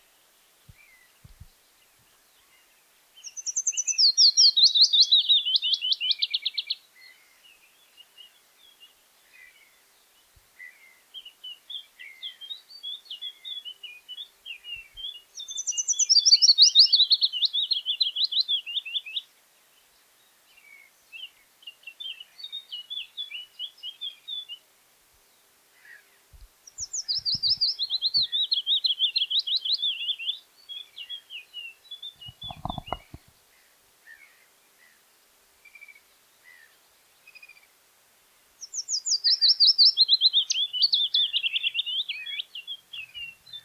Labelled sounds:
Willow Warbler (Phylloscopus trochilus)
- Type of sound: song